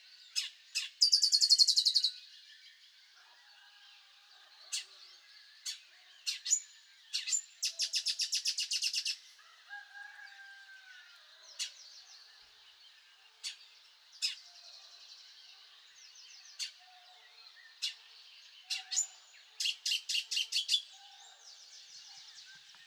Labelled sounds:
White-throated Towhee (Melozone albicollis)
- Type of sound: song